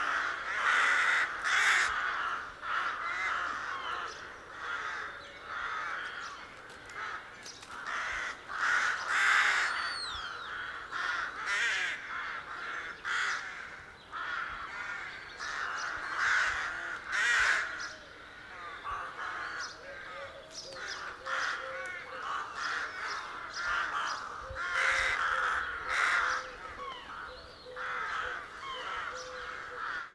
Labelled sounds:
Rook (Corvus frugilegus)
- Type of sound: call